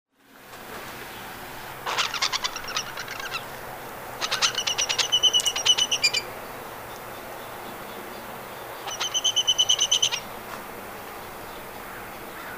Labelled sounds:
Yellow-crowned Night Heron (Nyctanassa violacea)
- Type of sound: call
- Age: juvenile
- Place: Imperial Beach Sports Park, San Diego County, California, United States
- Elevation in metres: 10
- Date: 2019-07-07 07:39
- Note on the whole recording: three juveniles in tree, shortly before recording one was making short flights